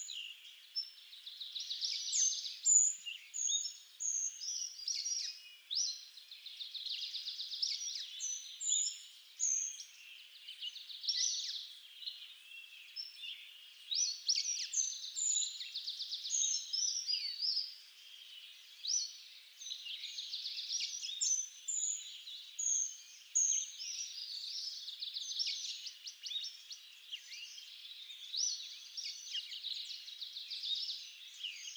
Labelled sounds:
Brown Creeper (Certhia americana)
- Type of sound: song